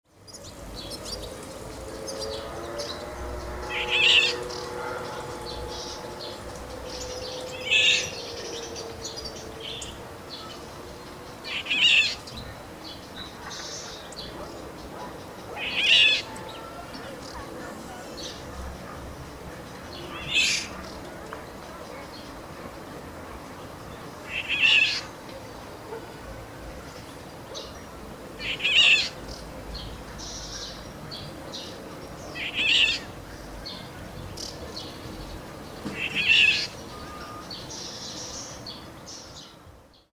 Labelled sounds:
Eurasian Golden Oriole (Oriolus oriolus)
- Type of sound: call
- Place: Bihać, Bosnia Herzegovina
- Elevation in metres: 220
- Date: 2018-06-10 17:00
- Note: Zlatna vuga